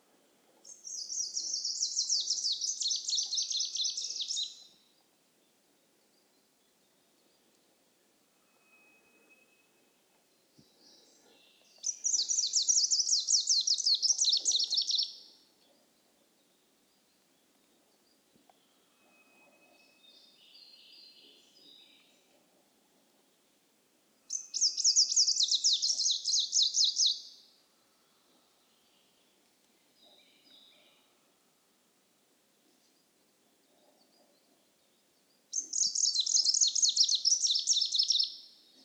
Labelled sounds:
Greenish Warbler (Phylloscopus trochiloides)
- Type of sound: song
- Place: Vsevolodo-Blagodatskoye, Gorod Severoural'sk, Sverdlovskaya oblast', Russian Federation
- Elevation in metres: 180
- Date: 2018-06-08 07:00